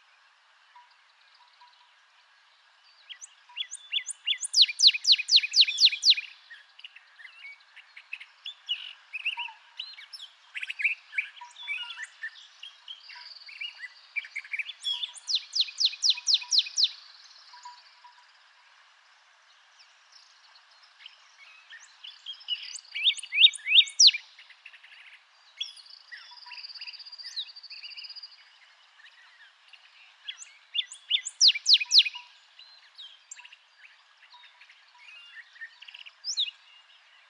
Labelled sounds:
Curve-billed Thrasher (Toxostoma curvirostre)
- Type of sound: song